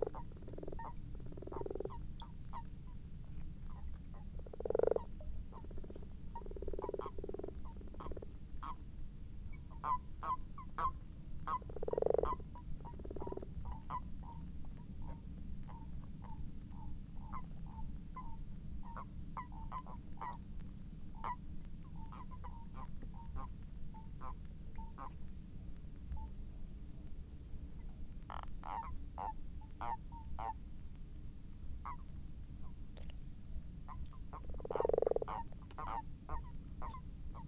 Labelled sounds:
Common Toad (Bufo bufo)
- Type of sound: advertisement call